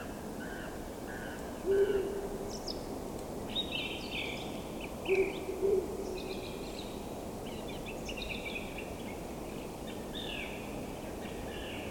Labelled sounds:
Ural Owl (Strix uralensis)
- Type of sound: song